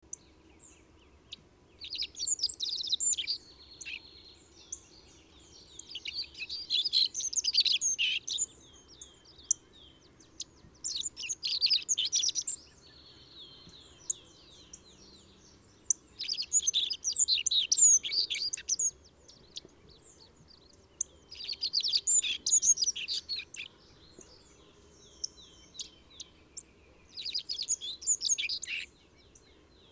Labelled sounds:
Little Bunting (Emberiza pusilla)
- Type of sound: song
- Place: Kabansky District, Buryatia, Russian Federation
- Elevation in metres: 460
- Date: 2001-05-19
- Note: Migrateur